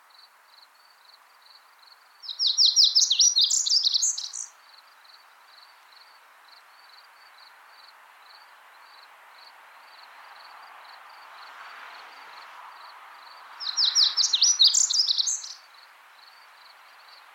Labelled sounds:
Lazuli Bunting (Passerina amoena)
- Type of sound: song
- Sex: male
- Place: Willowbrook, Okanagan-Similkameen, British Columbia, Canada
- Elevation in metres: 340
- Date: 2022-07-18 07:15